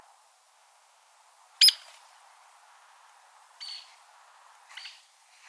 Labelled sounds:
Hairy Woodpecker (Leuconotopicus villosus)
- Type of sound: call
- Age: adult
- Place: Pasayten Wilderness, Okanogan County, Washington, United States
- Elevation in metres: 2200
- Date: 2021-10-03 11:10
- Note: Bird flew into an evergreen, started tapping, then flew off and gave this call. Habitat was a small stand of evergreen trees amongst a much larger stand of burnt trees